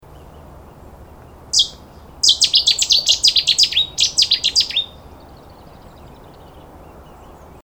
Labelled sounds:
Cetti's Warbler (Cettia cetti)
- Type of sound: song
- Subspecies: cetti
- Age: adult
- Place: Great Britain (near Willington), Derbyshire, England, United Kingdom
- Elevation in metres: 40
- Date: 2020-09-22 10:30